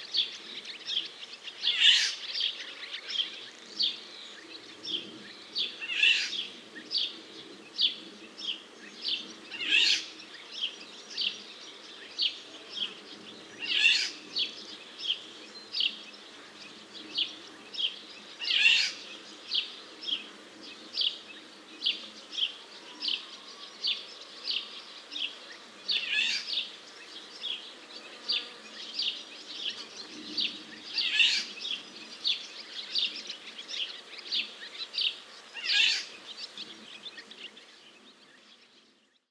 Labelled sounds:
Eurasian Golden Oriole (Oriolus oriolus)
- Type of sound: call